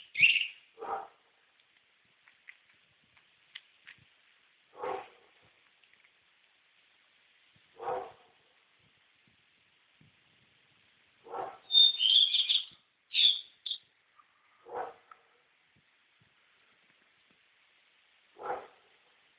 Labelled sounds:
Common Redstart (Phoenicurus phoenicurus)
- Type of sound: song